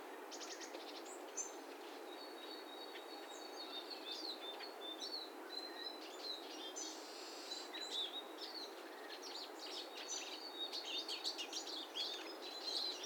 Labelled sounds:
Eurasian Siskin (Spinus spinus)